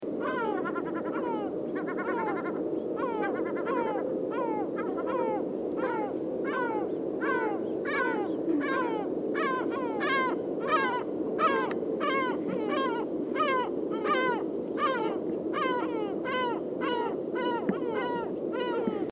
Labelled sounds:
Yellow-legged Gull (Larus michahellis)
- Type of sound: flight call
- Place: Llacunes de Montral, Spain
- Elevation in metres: 140
- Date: 2010-12-27 10:50
- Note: 2 adults in flight